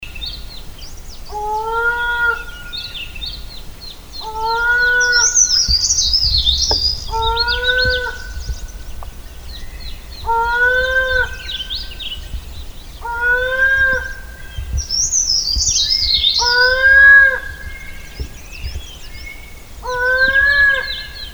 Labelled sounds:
Satyr Tragopan (Tragopan satyra)
- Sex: male
- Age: adult
- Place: Ura, Bumthang, Bhutan
- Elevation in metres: 3300
- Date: 2020-05-07 06:00